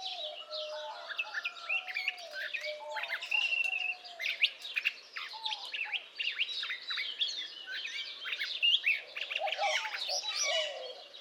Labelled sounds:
Inca Dove (Columbina inca)